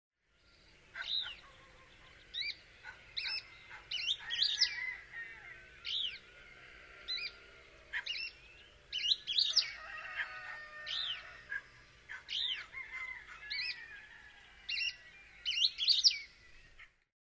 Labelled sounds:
Couch's Kingbird (Tyrannus couchii)
- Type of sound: song
- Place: Santa Ana, Petén, Guatemala
- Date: 2024-02-21 06:00